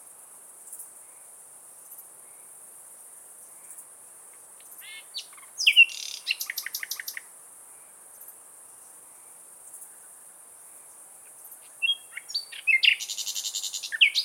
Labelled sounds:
Common Nightingale (Luscinia megarhynchos)
- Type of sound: song